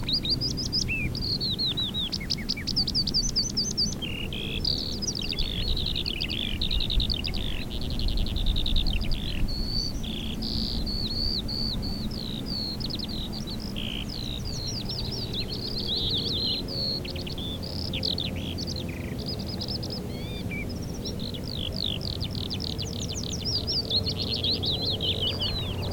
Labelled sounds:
Eurasian Skylark (Alauda arvensis)
- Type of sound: song
- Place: Kalmthout, Antwerpen, Vlaanderen, Belgium
- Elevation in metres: 20
- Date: 2018-05-06 00:00